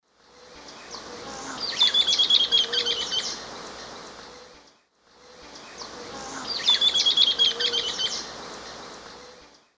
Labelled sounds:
Sooty-crowned Flycatcher (Myiarchus phaeocephalus)
- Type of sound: call
- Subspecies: interior
- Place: Cajamarca: San Ignacio road, Peru
- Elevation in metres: 700